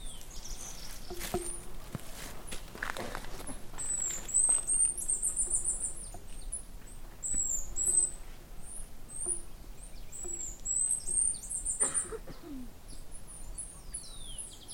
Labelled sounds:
Chestnut-capped Brushfinch (Arremon brunneinucha)
- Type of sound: song
- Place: Vereda Frailejonal, La Calera, Cundinamarca, Colombia
- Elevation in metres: 3100
- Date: 2016-08-01 06:30
- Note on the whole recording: ID resolved by Niels Krabbe. individual was heard on forest edge near to a small tract of high andean forest. Recording distance was aprox 5 meters